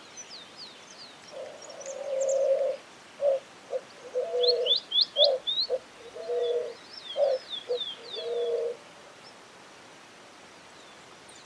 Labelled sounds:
Spot-winged Pigeon (Patagioenas maculosa)
- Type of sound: song
- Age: adult
- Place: Parque Estadual do Esphinillo Barra do Quaraí, Brazil
- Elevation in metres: 70
- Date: 2021-11-02 18:04